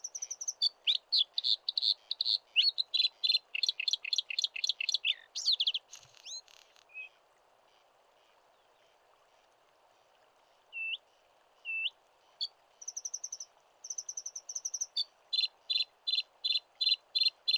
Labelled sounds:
Bluethroat (Luscinia svecica)
- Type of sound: song